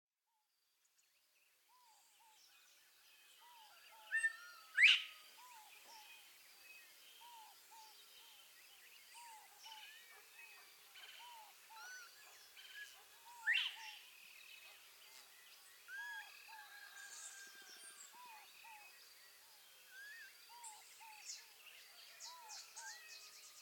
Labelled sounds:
Northern Bobwhite (Colinus virginianus)
- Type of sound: song
- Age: adult
- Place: La Rinconada, Ocozocoautla de Espinosa, Chiapas, Mexico
- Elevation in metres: 900
- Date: 2013-08-08 14:19